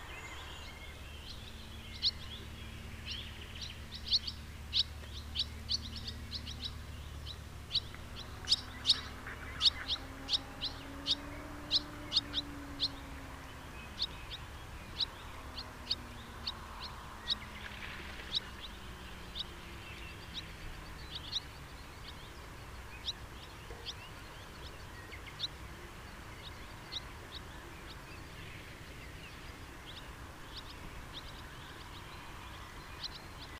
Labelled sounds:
Barn Swallow (Hirundo rustica)
- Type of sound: call